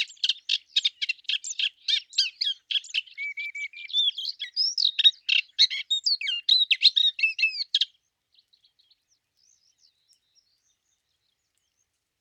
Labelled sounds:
Moustached Warbler (Acrocephalus melanopogon)
- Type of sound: song